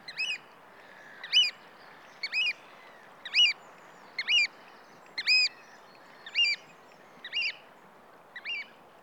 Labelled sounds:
Eurasian Oystercatcher (Haematopus ostralegus)
- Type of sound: flight call
- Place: Brucebo, Gotland, Sweden
- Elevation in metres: 0
- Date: 2015-05-25 04:50
- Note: A pair of birds flew by at the shore